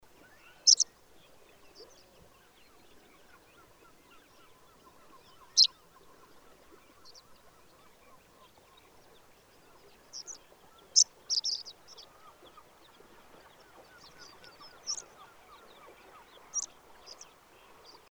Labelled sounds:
Horned Lark (Eremophila alpestris)
- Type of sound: call
- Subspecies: brandti
- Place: Telmen Nuur, Mongolia
- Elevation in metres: 2170
- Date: 2013-05-26 06:00